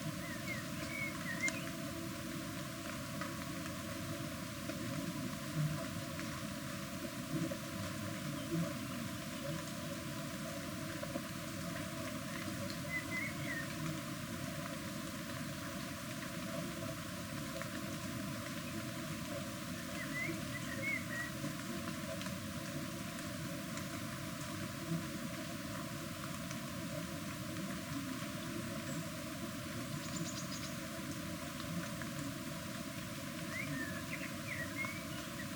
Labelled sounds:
Common Blackbird (Turdus merula)